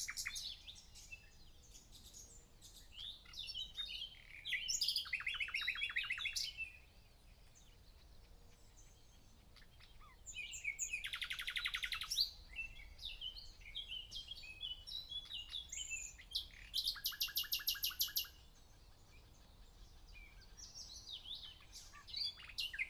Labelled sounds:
Common Nightingale (Luscinia megarhynchos)
- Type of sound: song